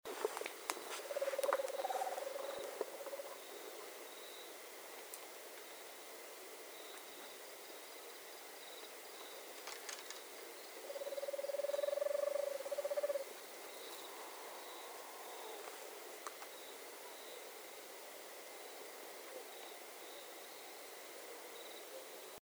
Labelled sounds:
Eastern Screech Owl (Megascops asio)
- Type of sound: song
- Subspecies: mccallii
- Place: Edinburg, Hidalgo, Texas, United States
- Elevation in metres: 20
- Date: 2013-11-15 00:30
- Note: Response to playback from a pair (presumed male same as in XC154978) in Prosopis brushland with open grassy understory. The presumed male vocalized both times, with the presumed female flying by and giving a clipped, higher-pitched vocalization. Presumed male about 2.5-3 m up, and changing perches actively (in response to playback?); a grayish or gray-brown individual. Moon was 2/3 full and waxing, giving off much light. Lots of vocalizations from night birds this night